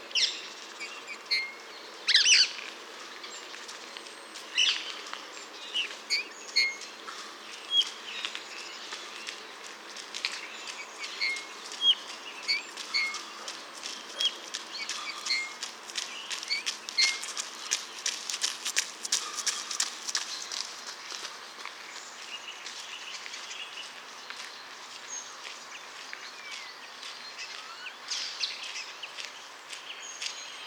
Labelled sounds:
Eurasian Bullfinch (Pyrrhula pyrrhula)